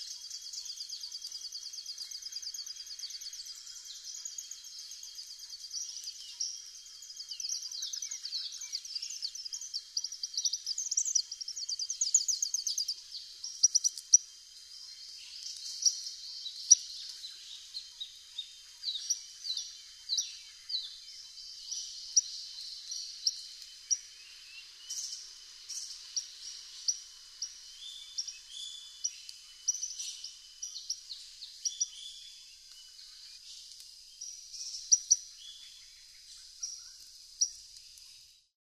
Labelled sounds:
Chestnut-capped Flycatcher (Erythrocercus mccallii)